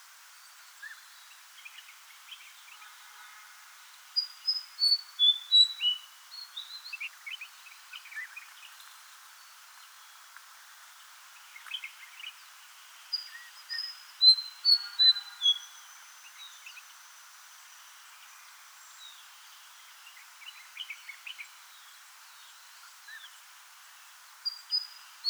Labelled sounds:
White-throated Fantail (Rhipidura albicollis)
- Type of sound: song